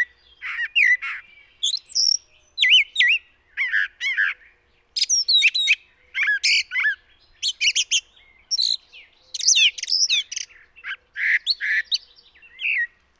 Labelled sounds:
Brown Thrasher (Toxostoma rufum)
- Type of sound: song